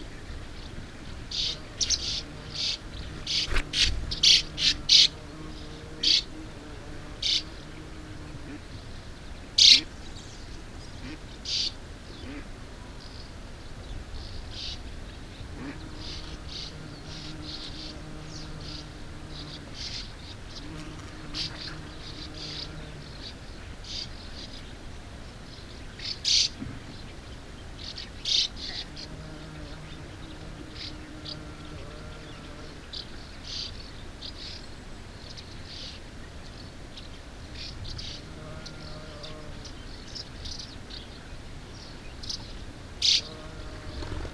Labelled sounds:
Sand Martin (Riparia riparia)